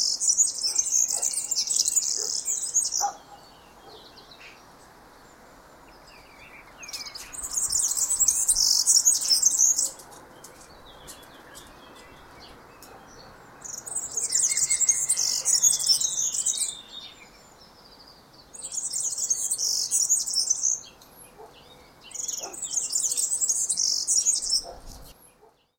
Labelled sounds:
European Serin (Serinus serinus)
- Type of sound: song